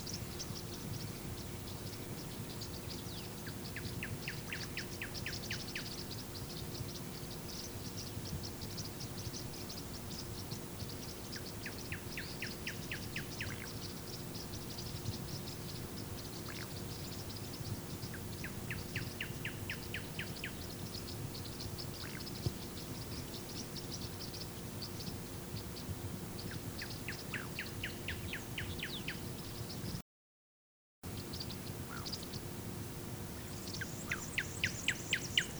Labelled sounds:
Elegant Crescentchest (Melanopareia elegans)
- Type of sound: call